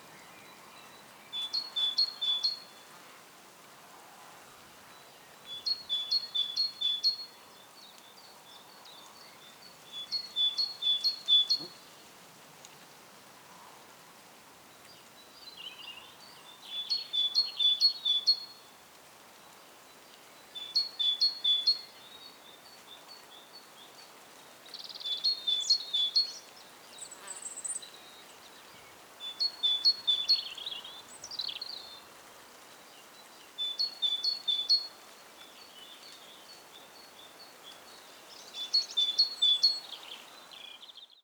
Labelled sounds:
Great Tit (Parus major)
- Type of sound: song